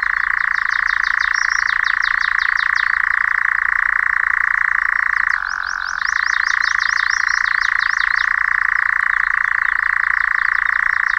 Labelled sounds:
European Nightjar (Caprimulgus europaeus)
- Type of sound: song